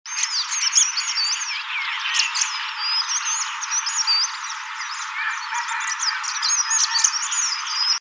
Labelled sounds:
Burmese Bush Lark (Mirafra microptera)
- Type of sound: song
- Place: Nyaung-U, Mandalay Region, Myanmar
- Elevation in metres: 70
- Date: 2018-03-31 07:00
- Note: Song flight